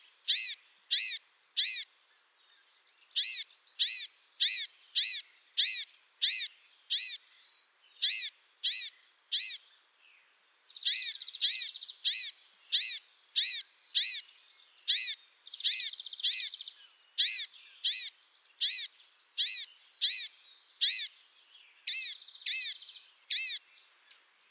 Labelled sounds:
Blue-grey Gnatcatcher (Polioptila caerulea)